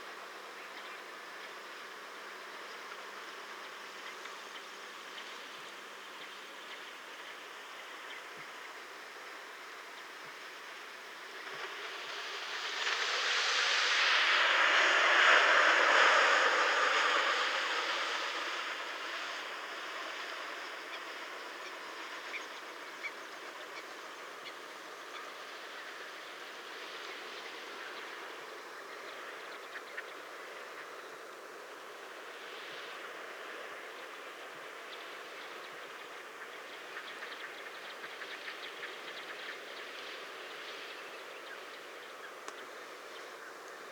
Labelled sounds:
Northern Shoveler (Spatula clypeata)
- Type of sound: flight call